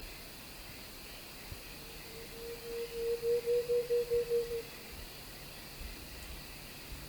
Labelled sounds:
Variegated Antpitta (Grallaria varia)
- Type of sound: song
- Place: Doutor Pedrinho, Doutor Pedrinho, Santa Catarina, Brazil
- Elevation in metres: 500
- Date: 2016-08-25 18:16